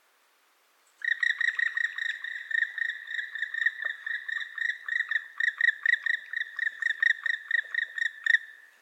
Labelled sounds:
Black Woodpecker (Dryocopus martius)
- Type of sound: flight call
- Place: Bieszczady Mts., Gmina Lutowiska (near Zatwarnica), Powiat bieszczadzki, Podkarpackie, Poland
- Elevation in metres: 650
- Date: 2020-03-09 9:30